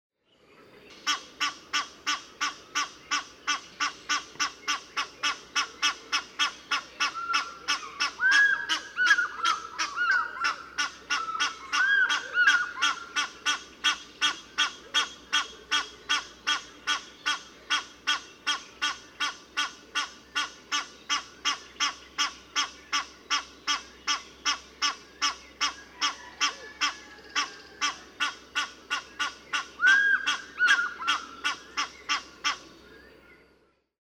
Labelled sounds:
Egyptian Goose (Alopochen aegyptiaca)
- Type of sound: call
- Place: Lake Awassa, Ethiopia
- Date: 2015-12-17 6:30